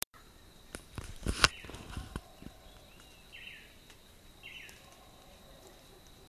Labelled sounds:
Yungas Manakin (Chiroxiphia boliviana)
- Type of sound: call
- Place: Urpuma, Sandillani, PNN Cotapata, La Paz, Bolivia
- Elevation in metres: 1950